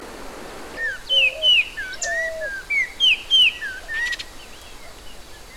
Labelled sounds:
Spot-breasted Oriole (Icterus pectoralis)
- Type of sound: song
- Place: Boca del Cielo, Chiapas, Mexico
- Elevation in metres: 0
- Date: 2001-03-17 10:00
- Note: ID certainty 100%. (Archiv. tape 123 side B track 36 seq. A)